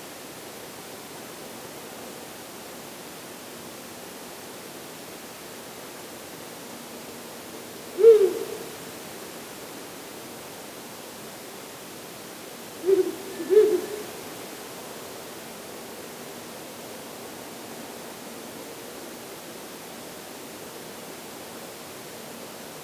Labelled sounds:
Ural Owl (Strix uralensis)
- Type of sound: duet